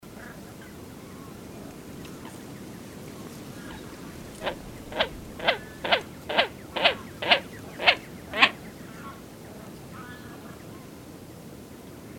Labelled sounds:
Great Crested Grebe (Podiceps cristatus)
- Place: Fugletårn i Hovvig (near Nykøbing Sjælland), Odsherred Municipality, Region Zealand, Denmark
- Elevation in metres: 2
- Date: 2021-04-28 18:11